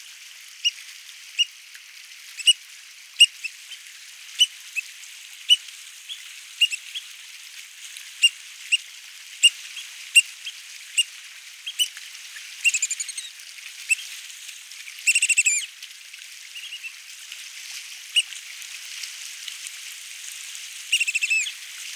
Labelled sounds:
American Oystercatcher (Haematopus palliatus)
- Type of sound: alarm call, call
- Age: adult
- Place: Isla Tunosa, Mexico
- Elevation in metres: 0
- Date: 2020-06-05 07:00